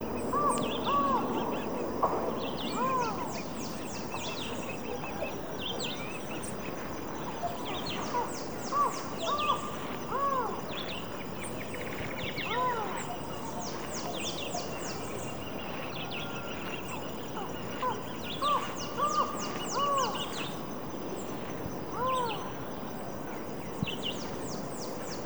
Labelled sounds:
Collared Forest Falcon (Micrastur semitorquatus)
- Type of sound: song
- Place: Serra Castelhana, Saquarema, Rio de Janeiro, Brazil
- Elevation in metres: 70
- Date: 2010-11-02 11:43